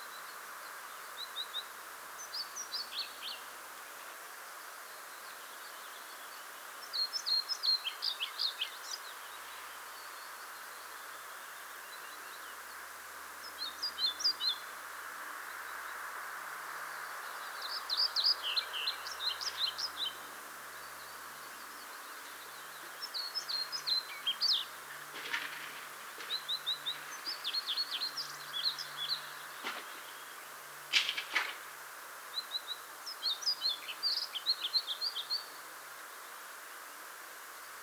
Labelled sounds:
Bluethroat (Luscinia svecica)
- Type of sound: song